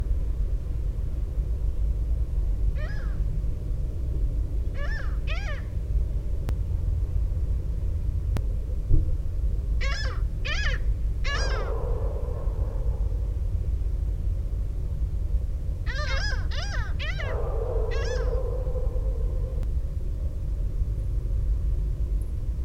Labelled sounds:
Mediterranean Gull (Ichthyaetus melanocephalus)
- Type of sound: nocturnal flight call
- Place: Devesa de L'Albufera, Valencia, Spain
- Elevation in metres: 0
- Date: 2022-06-02 23:30